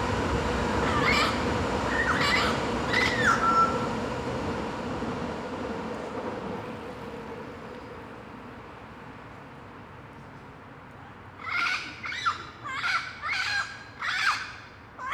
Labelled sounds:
Yellow-headed Amazon (Amazona oratrix)
- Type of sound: call